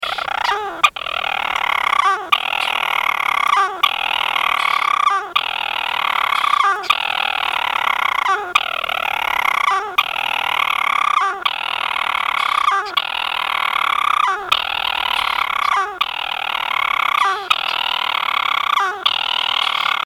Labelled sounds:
European Storm Petrel (Hydrobates pelagicus)
- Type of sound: Song
- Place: Shetland, United Kingdom
- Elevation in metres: 5
- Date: 2009-06-25